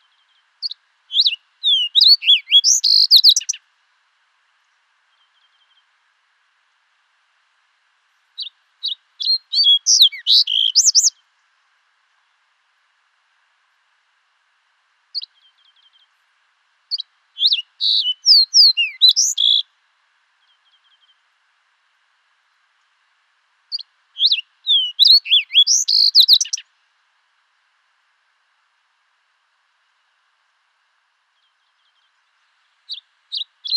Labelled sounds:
Slate-colored Fox Sparrow (Passerella schistacea)